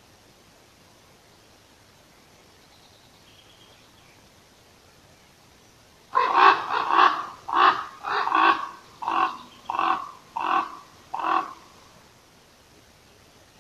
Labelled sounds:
Northern Raven (Corvus corax)
- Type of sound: call